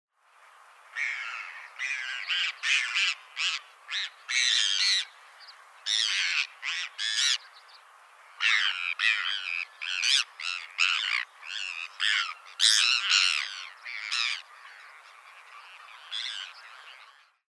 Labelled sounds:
Bonaparte's Gull (Chroicocephalus philadelphia)
- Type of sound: flight call
- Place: Parsons Beach Rd, Kennebunk, Maine, United States
- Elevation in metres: 0
- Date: 2012-05-18 15:48